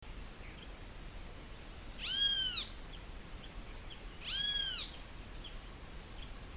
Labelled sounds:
Great Kiskadee (Pitangus sulphuratus)
- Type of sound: call
- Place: Salseiro, Vidal Ramos, Santa Catarina, Brazil
- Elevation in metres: 400
- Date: 2010-01-16